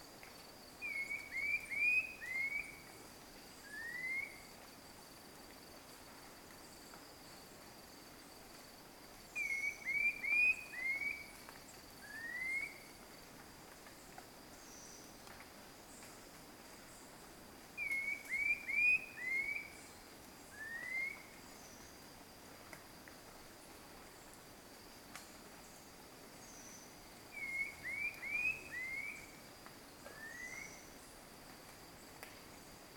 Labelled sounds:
Flutist Wren (Microcerculus ustulatus)